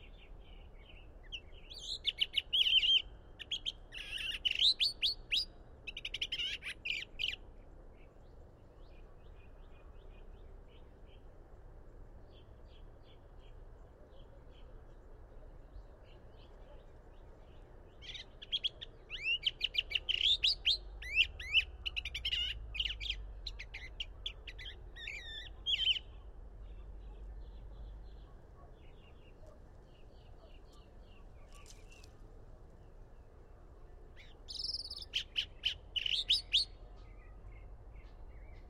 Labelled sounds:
Curve-billed Thrasher (Toxostoma curvirostre)
- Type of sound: song